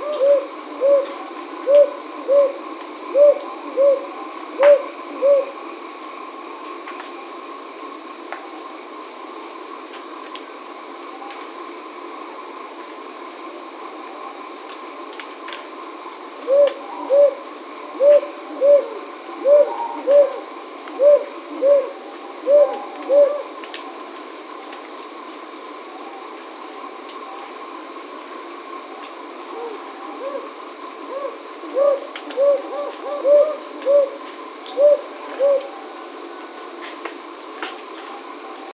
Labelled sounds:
Northern Boobook (Ninox japonica)
- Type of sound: song